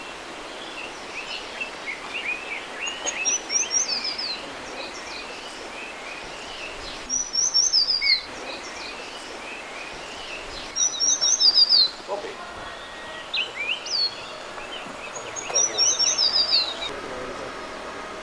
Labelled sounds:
Sulphur-breasted Warbler (Phylloscopus ricketti)
- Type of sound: song
- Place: Foping Nature Reserve, Qinling Mountains, Shaanxi, China
- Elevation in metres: 1600
- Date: 2015-05-28 09:00